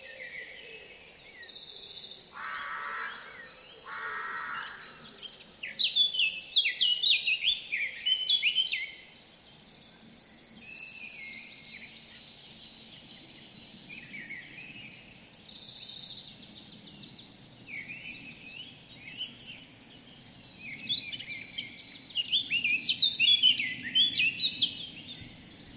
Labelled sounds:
Eurasian Blackcap (Sylvia atricapilla)
- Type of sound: song